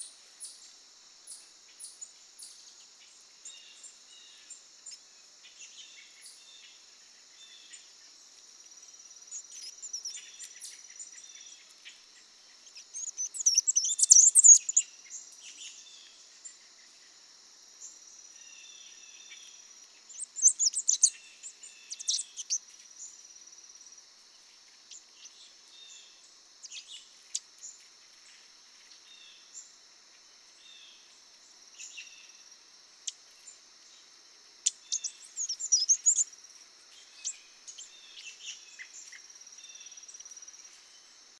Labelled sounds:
Black-and-white Warbler (Mniotilta varia)